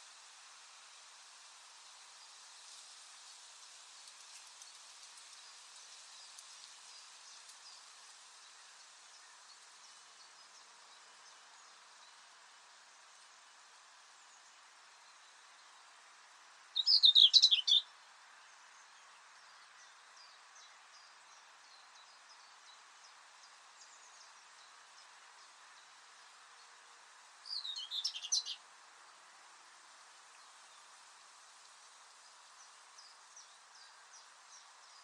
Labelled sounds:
Common Whitethroat (Curruca communis)
- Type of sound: song